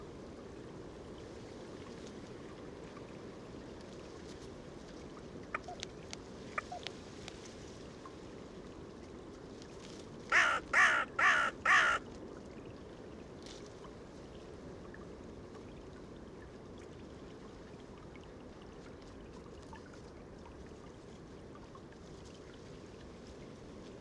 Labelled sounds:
Hooded Crow (Corvus cornix)
- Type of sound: call, song
- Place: Glendoyne, Wexford, County Wexford, Ireland
- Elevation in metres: 30
- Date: 2022-12-14 08:00